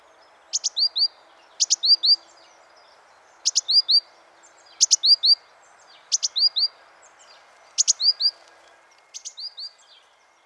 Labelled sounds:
Great Tit (Parus major)
- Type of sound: call
- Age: adult
- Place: Alter Flugplatz in Frankfurt-Bonames (near Frankfurt am Main), Darmstadt, Hessen, Germany
- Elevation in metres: 100
- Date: 2021-03-04 11:30